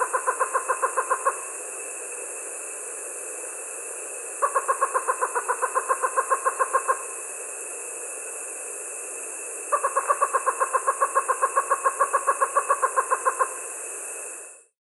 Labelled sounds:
Slaty-tailed Trogon (Trogon massena)